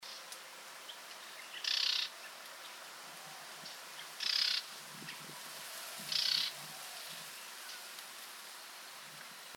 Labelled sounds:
Clamorous Reed Warbler (Acrocephalus stentoreus)
- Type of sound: call
- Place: Maina Curtorim lake & Surrounding, Curtorim, South Goa, Goa, India
- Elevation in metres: 0
- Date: 2020-11-17 08:00